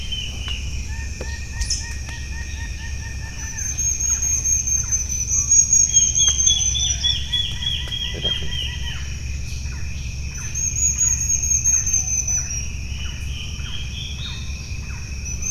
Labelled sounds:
Rio Madeira Stipplethroat (Epinecrophylla amazonica)
- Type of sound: song
- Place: Los Amigos Research Station, Peru
- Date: 2008-11-14
- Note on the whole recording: The species occurs sympatrically here with E. leucophthalmus - vocalisations are similar. Not impossible that some hybridisation occurs. track T1839